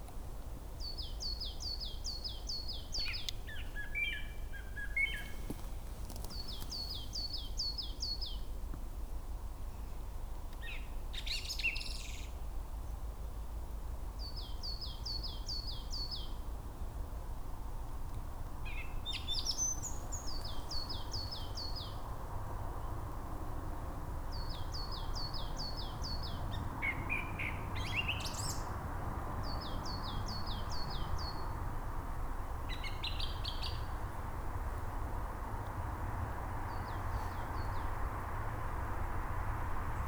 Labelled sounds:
Song Thrush (Turdus philomelos)
- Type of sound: song